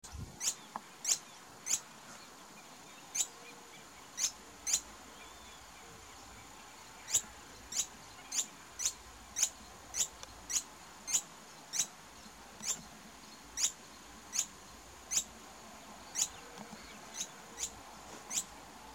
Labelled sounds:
Sharp-billed Canastero (Asthenes pyrrholeuca)
- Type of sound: call
- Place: Rincón de los Ciervos, Departamento de Artigas, Uruguay
- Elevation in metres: 0
- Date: 2021-06-08 10:00